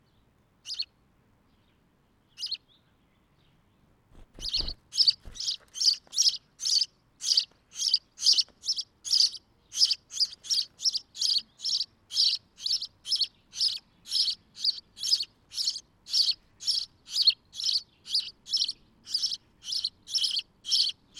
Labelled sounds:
House Sparrow (Passer domesticus)
- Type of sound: begging call
- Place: Bernissart, Hainaut, Wallonie, Belgium
- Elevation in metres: 20
- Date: 2018-07-04 10:00
- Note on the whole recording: Micro EM172 + ZOOM H5N near the nest